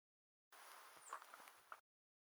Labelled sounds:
Rock Bunting (Emberiza cia)
- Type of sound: call
- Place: Comarca de Antequera (near Antequera), Málaga, Andalucía, Spain
- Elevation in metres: 1200
- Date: 2020-10-08 16:00